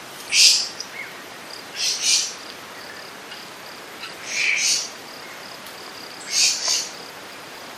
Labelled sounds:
Yellow-legged Thrush (Turdus flavipes)
- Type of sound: alarm call, call
- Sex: female
- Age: adult
- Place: São Bento do Sul, Estrada do tropeiro, Santa Catarina, Brazil
- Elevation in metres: 120
- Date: 2022-05-14 13:29